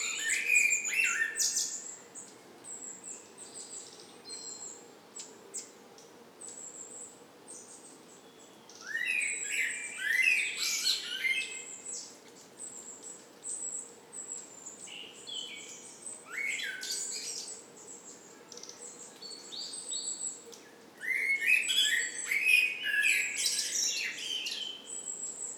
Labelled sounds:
Common Blackbird (Turdus merula)
- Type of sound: song